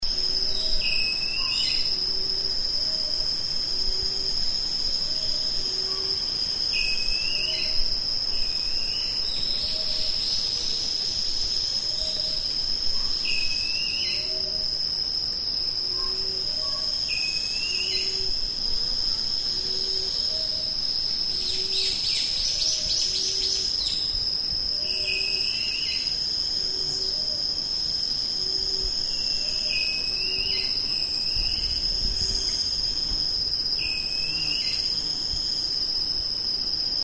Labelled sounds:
Brown-eared Bulbul (Hypsipetes amaurotis)
- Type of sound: call
- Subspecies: nagamichii
- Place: Lanyu Township, Taitung County, Taiwan Province, Taiwan
- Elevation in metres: 60
- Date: 2015-04-11 06:37